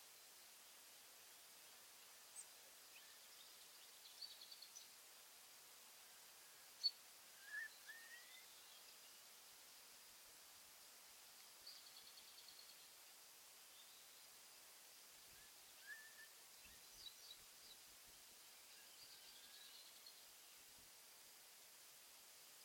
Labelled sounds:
Semicollared Flycatcher (Ficedula semitorquata)
- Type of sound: song